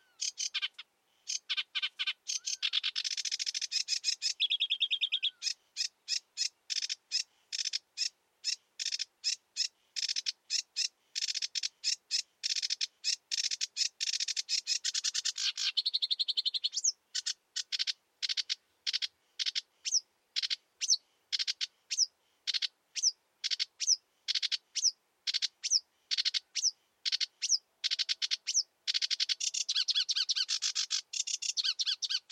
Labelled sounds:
Sedge Warbler (Acrocephalus schoenobaenus)
- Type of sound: song